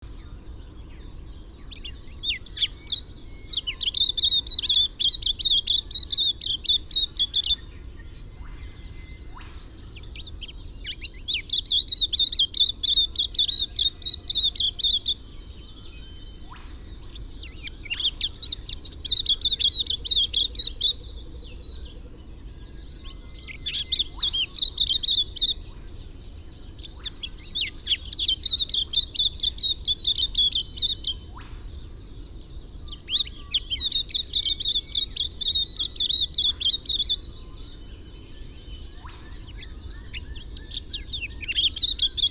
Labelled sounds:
Silvereye (Zosterops lateralis)
- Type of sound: song
- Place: Noosa Heads, Queensland, Australia
- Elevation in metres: 10
- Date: 2011-10-25 05:00